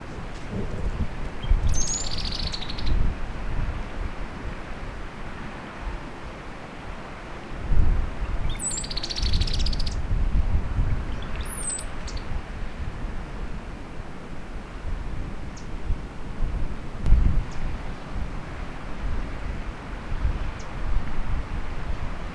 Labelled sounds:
Brown-headed Cowbird (Molothrus ater)
- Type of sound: call, song
- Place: Cut Bank, Glacier County, Montana, United States
- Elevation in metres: 1100
- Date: 2016-05-20 13:46